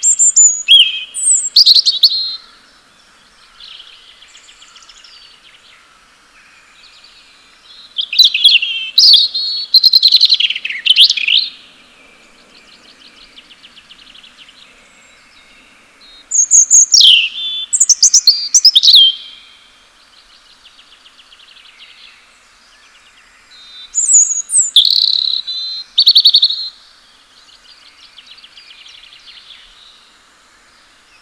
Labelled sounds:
European Robin (Erithacus rubecula)
- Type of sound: song